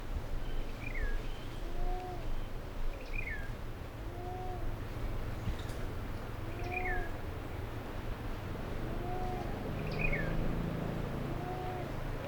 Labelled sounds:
White-bellied Wren (Uropsila leucogastra)
- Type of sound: song
- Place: Cayo; Moonracer Farm, Belize
- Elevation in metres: 285
- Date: 2016-05-10 16:00
- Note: Upperstory vine tangles. Same individual as XC318959, XC318960, XC318961, XC318962, XC318963. Field Number: BZ2016 JRS 028